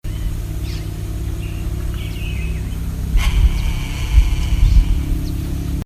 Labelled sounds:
Black-collared Hawk (Busarellus nigricollis)
- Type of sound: call
- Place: Parque Nacional Chaco, Chaco, Argentina
- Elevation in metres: 80
- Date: 2016-11-09 11:30